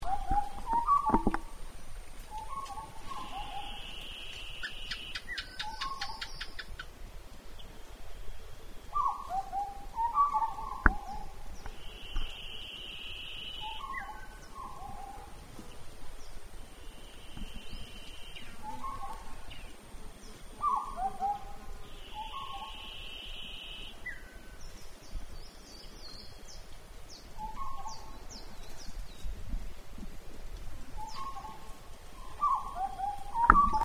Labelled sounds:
Large Scimitar Babbler (Erythrogenys hypoleucos)
- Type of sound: song
- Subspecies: tickelli
- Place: Lung Sin waterhole, Kaeng Krachan, Phetchaburi, Thailand
- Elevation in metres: 150
- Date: 2016-02-02 16:00
- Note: two individuals, maybe one was same as the bird in XC303548